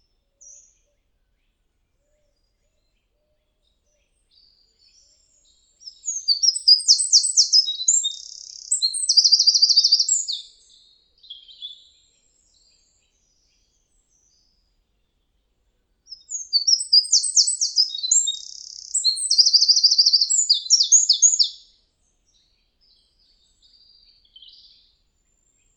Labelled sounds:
Eurasian Wren (Troglodytes troglodytes)
- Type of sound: song